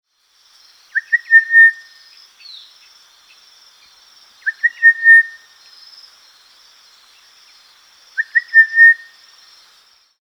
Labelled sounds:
Orange-breasted Bushshrike (Chlorophoneus sulfureopectus)
- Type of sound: song
- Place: Kasanka National Park, Zambia
- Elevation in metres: 1200
- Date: 2020-05-09